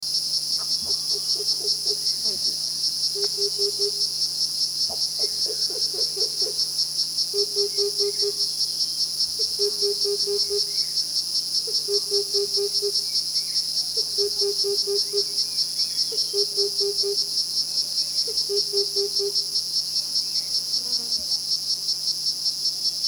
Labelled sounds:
Himalayan Cuckoo (Cuculus saturatus)
- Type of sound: song
- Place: Tarkeghyang (near Helambu), Bagmati, Central Region, Nepal
- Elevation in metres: 2600
- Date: 2004-05-14 12:30
- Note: Singing from an exposed branch